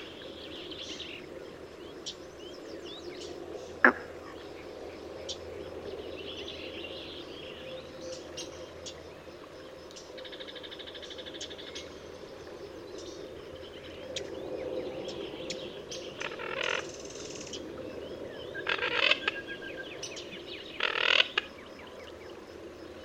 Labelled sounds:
American Coot (Fulica americana)
- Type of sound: call